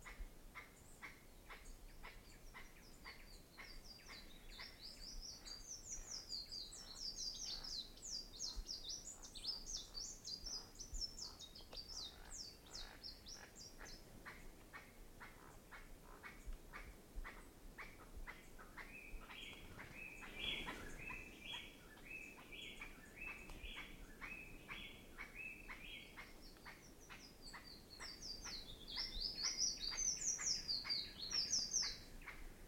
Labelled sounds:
White-throated Toucanet (Aulacorhynchus albivitta)
- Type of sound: song